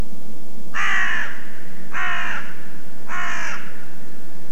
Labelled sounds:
Carrion Crow (Corvus corone)
- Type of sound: call
- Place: Beaumont-lès-Valence, Drôme, Auvergne-Rhône-Alpes, France
- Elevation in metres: 150
- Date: 2020-04-08 04:00